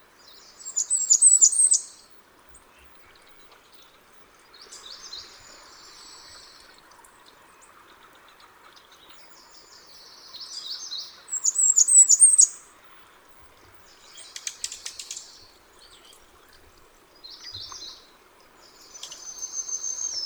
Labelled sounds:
Blackburnian Warbler (Setophaga fusca)
- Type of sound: song